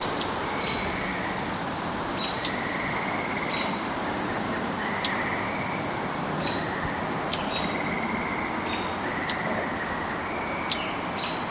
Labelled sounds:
Scarlet Tanager (Piranga olivacea)
- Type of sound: call
- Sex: male
- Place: Quarry Road, Waterville, Kennebec County, Maine, United States
- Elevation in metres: 50
- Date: 2016-06-19 20:28
- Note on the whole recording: Recorded at dusk in an area with conifers (mostly eastern white pine and eastern hemlock) and deciduous hardwoods. There's a river about 100 m to the west. Frogs are also audible in the background. There were also two warblers chipping nearby but I wasn't able to identify them. Equipment: Sony PCM-M10 and a Sennheiser MKE-400. Modifications to the file: cropped